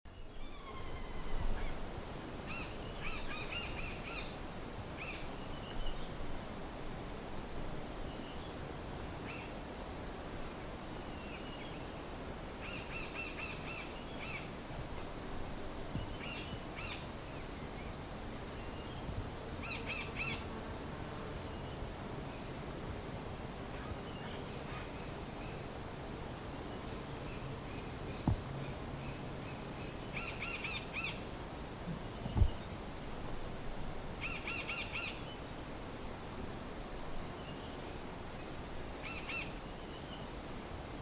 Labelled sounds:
Southern Mountain Cacique (Cacicus chrysonotus)
- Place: La Cristalina, Colombia
- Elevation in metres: 3100
- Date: 2002-02-21